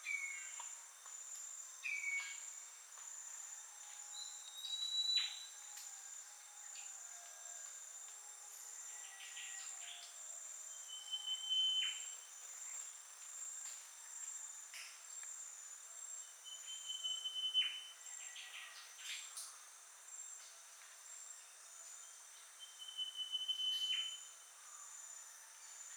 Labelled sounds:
Mangrove Whistler (Pachycephala cinerea)
- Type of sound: subsong